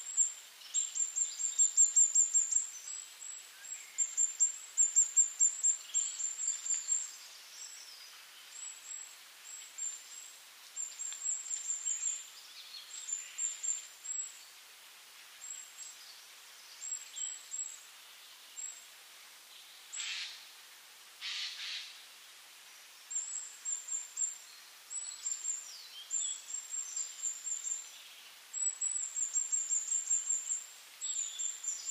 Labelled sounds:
Common Firecrest (Regulus ignicapilla)